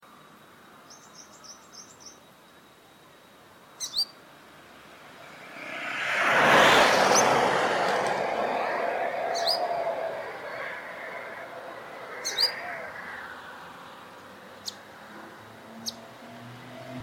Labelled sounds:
Brown-throated Sunbird (Anthreptes malacensis)
- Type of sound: call
- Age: adult
- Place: Sa Khu, Amphoe Thalang, Chang Wat Phuket, Thailand
- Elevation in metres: 10
- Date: 2023-01-21 11:00
- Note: A bird calling from powerlines beside a busy road, another bird can also be heard further away. Audacity has been used to reduce the traffic noise